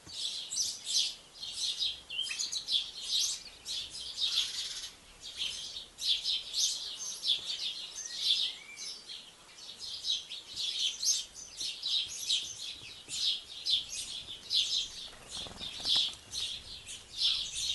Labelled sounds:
House Sparrow (Passer domesticus)